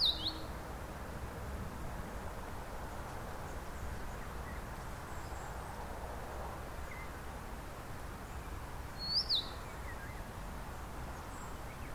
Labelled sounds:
Common Rosefinch (Carpodacus erythrinus)